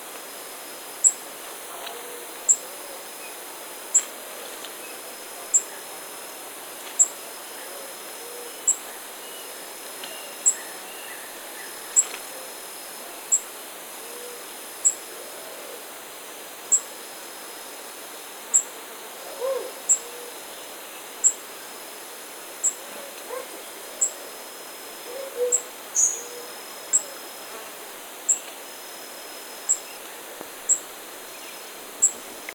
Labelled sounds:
Midget Flowerpecker (Dicaeum aeneum)
- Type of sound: call